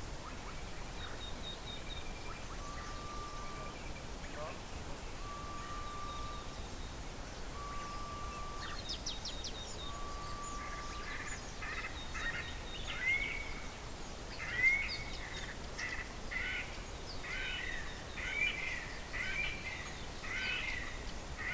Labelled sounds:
Green-breasted Bushshrike (Malaconotus gladiator)
- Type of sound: song